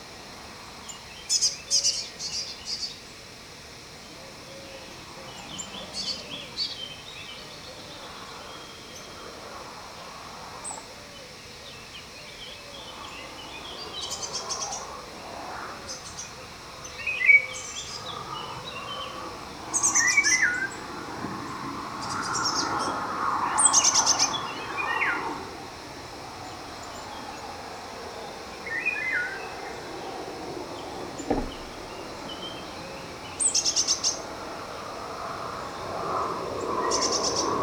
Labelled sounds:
Eurasian Blue Tit (Cyanistes caeruleus)
- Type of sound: call